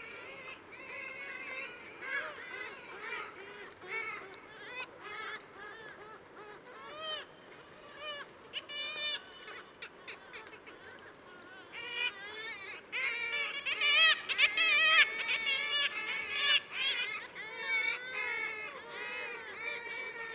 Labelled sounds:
Black-legged Kittiwake (Rissa tridactyla)
- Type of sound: call